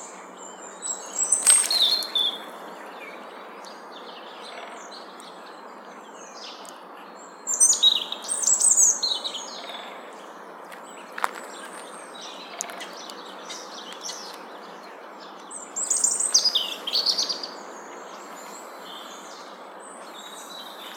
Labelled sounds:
European Robin (Erithacus rubecula)
- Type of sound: song